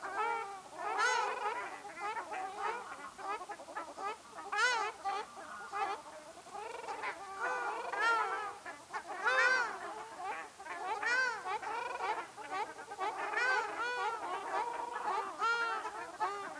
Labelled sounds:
Ruddy Shelduck (Tadorna ferruginea)
- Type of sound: call